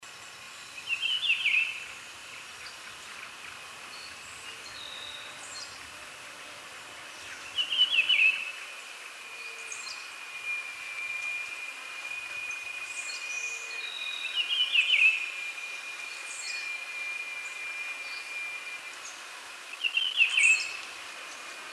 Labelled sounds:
Rufous-browed Peppershrike (Cyclarhis gujanensis)
- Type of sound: song
- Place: Estação Ecológica de Murici, Murici, Alagoas, Brazil
- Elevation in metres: 600
- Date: 2018-03-04 8:10
- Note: DCB 746-3